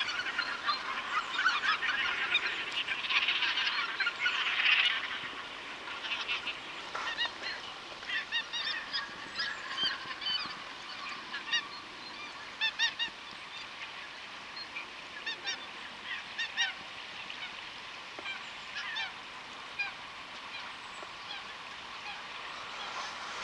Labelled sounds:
Greater White-fronted Goose (Anser albifrons)